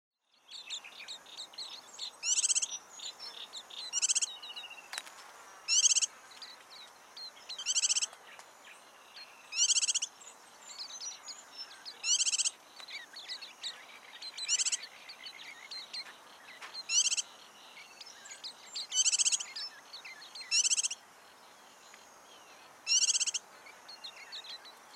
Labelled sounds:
Silvereye (Zosterops lateralis)
- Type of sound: call
- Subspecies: westernensis
- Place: Phillip Island (near Newhaven), Bass Coast Shire, Victoria, Australia
- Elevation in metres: 0
- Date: 2020-11-03 09:00